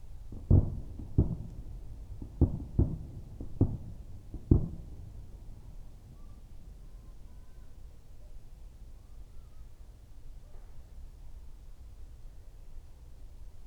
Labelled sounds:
Tawny Owl (Strix aluco)
- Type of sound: call